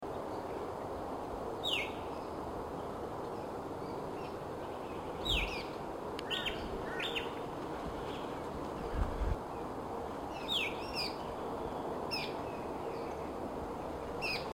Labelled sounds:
Yellow-faced Honeyeater (Caligavis chrysops)
- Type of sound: call
- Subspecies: chrysops
- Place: Fingal Head, New South Wales, Australia
- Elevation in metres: 10
- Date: 2014-07-03 09:00
- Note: Several birds feeding in trees